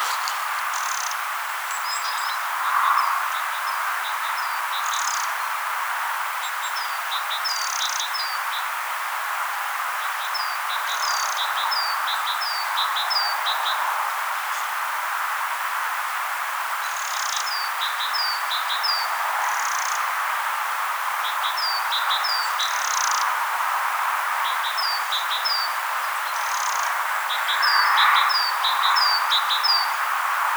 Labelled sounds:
Eurasian Wren (Troglodytes troglodytes)
- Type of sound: call
- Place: León (near Villaverde de Arriba), Castilla y León, Spain
- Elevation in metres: 900
- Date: 2023-01-28 11:00
- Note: HPF 1000 Hz. Windy